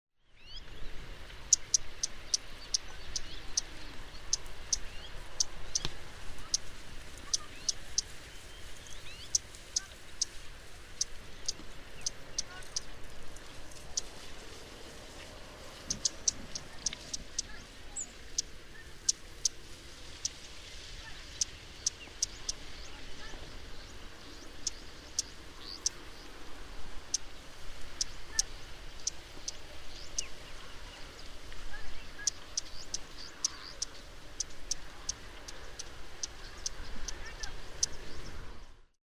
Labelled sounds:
Foxy Cisticola (Cisticola troglodytes)
- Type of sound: call
- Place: Marsh east of Soroti, Uganda
- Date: 2022-06-14 17:00
- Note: Quite windy